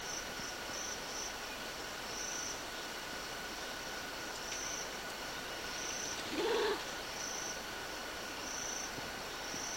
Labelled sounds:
Silver Pheasant (Lophura nycthemera)
- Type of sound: call
- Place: Ho Ke Go, Vietnam
- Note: Previously published on AVoCet as AV5226. Certainty: slightly less than 100%. ID determined by: not specifically indicated; recordist normally sees birds recorded and indicates if any question; no similar references found. GPS: for Ke Go, Threatened Birds of Asia. Habitat: in dense understorey on a slope. Recorded Jun 14-19, 1994